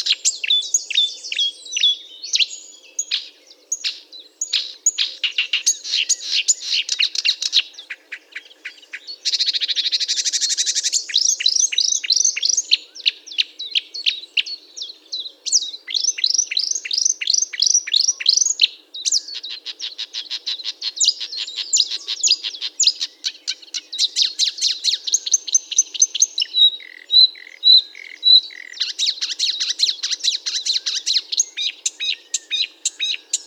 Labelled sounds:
Marsh Warbler (Acrocephalus palustris)
- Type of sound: song